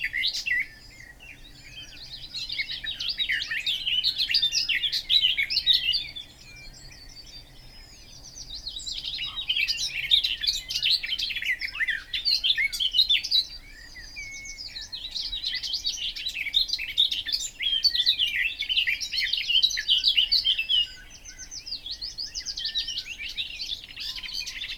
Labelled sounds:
Garden Warbler (Sylvia borin)
- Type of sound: song